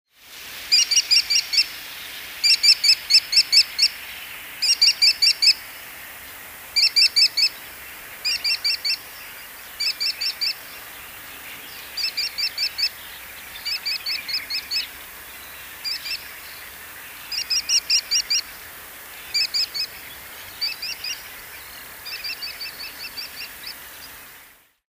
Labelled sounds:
American Kestrel (Falco sparverius)
- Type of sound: flight call
- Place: Cattle Call Park, Brawley, Imperial County, California, United States
- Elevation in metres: -50
- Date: 2017-02-03 16:16